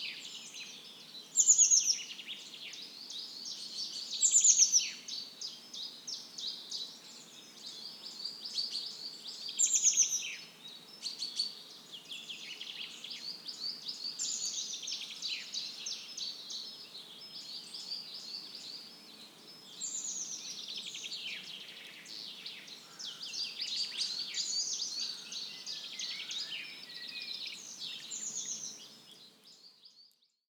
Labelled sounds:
Eurasian Blue Tit (Cyanistes caeruleus)
- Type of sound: call